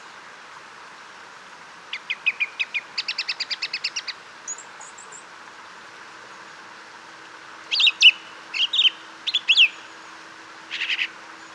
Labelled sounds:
Song Thrush (Turdus philomelos)
- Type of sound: song